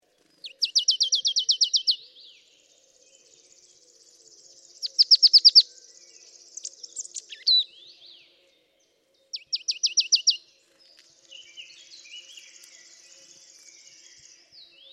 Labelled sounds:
Marsh Tit (Poecile palustris)
- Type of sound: song
- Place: Bialowieza, Poland
- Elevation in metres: 170
- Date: 2012-05-18 00:00